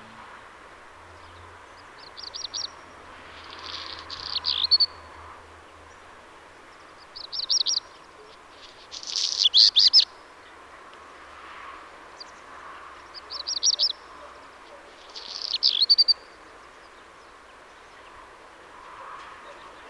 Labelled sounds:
Black Redstart (Phoenicurus ochruros)
- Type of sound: song